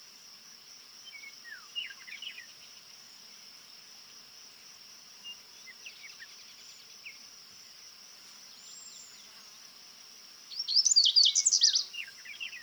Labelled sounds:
Lazuli Bunting (Passerina amoena)
- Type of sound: song